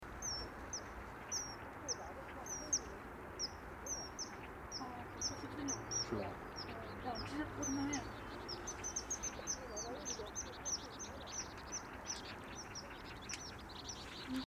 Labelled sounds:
Common Kingfisher (Alcedo atthis)
- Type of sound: call, flight call
- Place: Shahe, Beijing, China
- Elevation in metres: 40
- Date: 2022-04-03 09:00